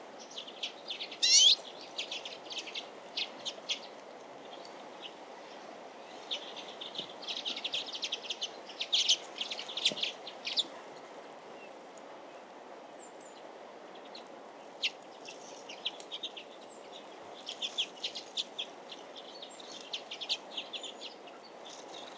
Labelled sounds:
Common Redpoll (Acanthis flammea)
- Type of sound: call
- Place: Sönnerstgrundet, Umeå, Västerbottens län, Sweden
- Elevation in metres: 0
- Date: 2017-10-18 08:00